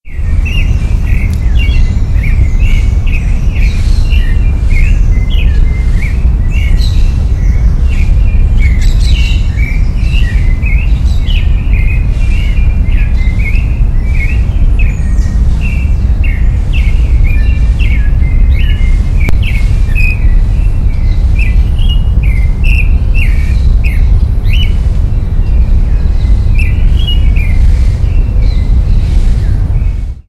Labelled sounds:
Creamy-bellied Thrush (Turdus amaurochalinus)
- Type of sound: song
- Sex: male
- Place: Ibirapuera Park, São Paulo city, São Paulo State, Brazil
- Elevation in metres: 750
- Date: 2013-10-22 10:00